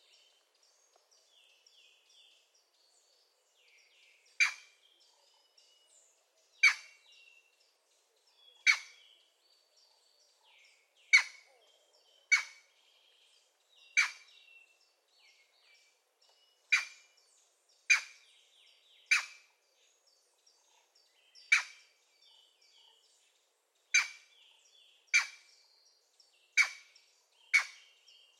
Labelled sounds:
Jamaican Woodpecker (Melanerpes radiolatus)
- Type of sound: call